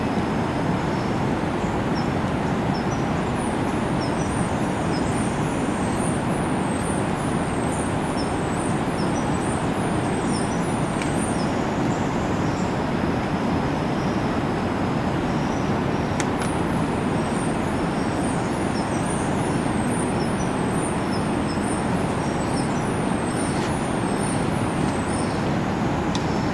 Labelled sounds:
Olive-striped Flycatcher (Mionectes olivaceus)
- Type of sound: song
- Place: Vda San Alberto--Ravine Forest, Colombia
- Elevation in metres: 900
- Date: 2019-04-12 11:24